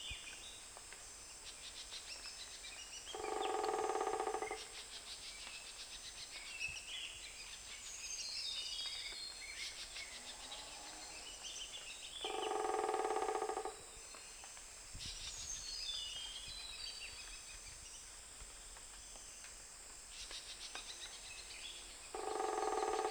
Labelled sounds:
Bamboo Woodpecker (Gecinulus viridis)
- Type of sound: drumming
- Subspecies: robinsoni
- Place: Below the Gap, at base of Fraser's Hill, Pahang, Malaysia
- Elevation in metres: 760
- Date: 2016-07-14 09:30